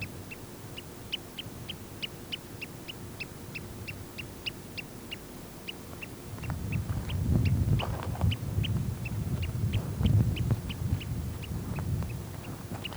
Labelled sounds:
Cordilleran Canastero (Asthenes modesta)
- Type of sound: call